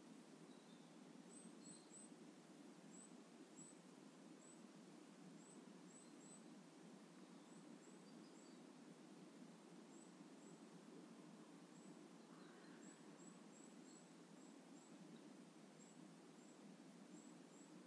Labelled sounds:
Goldcrest (Regulus regulus)
- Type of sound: call